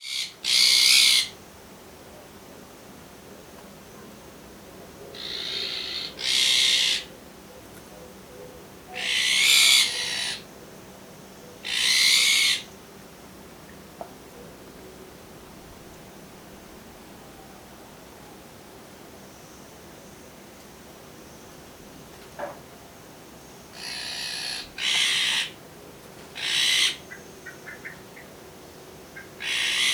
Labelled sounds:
Iberian Magpie (Cyanopica cooki)
- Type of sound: call
- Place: Quinta do Marim, Olhão, Faro, Portugal
- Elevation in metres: 10
- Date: 2022-07-28 17:46